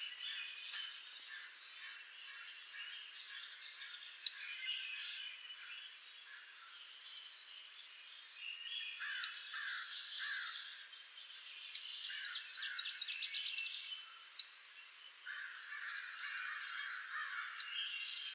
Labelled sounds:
MacGillivray's Warbler (Geothlypis tolmiei)
- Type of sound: call